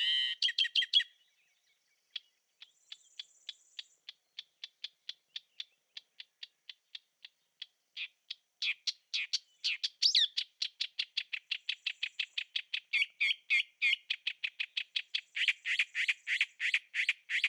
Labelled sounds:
Thick-billed Warbler (Arundinax aedon)
- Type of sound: song